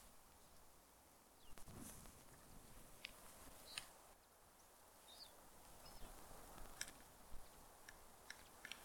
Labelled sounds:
Lapland Longspur (Calcarius lapponicus)
- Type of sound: flight call
- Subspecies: lapponicus
- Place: Den Hoorn, Texel, North Holland, Netherlands
- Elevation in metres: 0
- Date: 2023-10-08 08:55
- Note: 1 of 2, in a big songbird fall